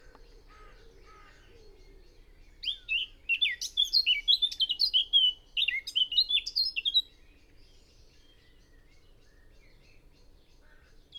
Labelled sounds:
Eurasian Blackcap (Sylvia atricapilla)
- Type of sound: song
- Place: Ryedale District (near Helperthorpe), North Yorkshire, England, United Kingdom
- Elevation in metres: 80
- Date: 2016-07-04 06:36